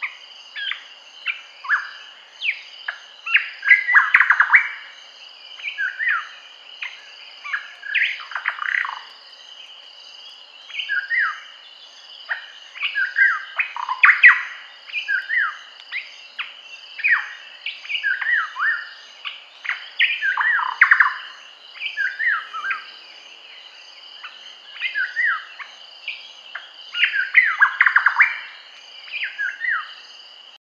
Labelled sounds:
Eastern Nicator (Nicator gularis)
- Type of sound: song